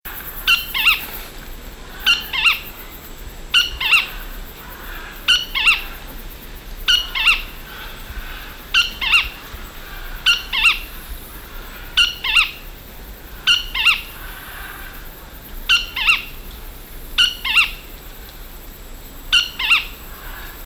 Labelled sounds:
Ruddy Spinetail (Synallaxis rutilans)
- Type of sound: song
- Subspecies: tertia
- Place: José Miguel de Velasco, Santa Cruz Department, Bolivia
- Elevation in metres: 170
- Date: 2017-04-05 09:00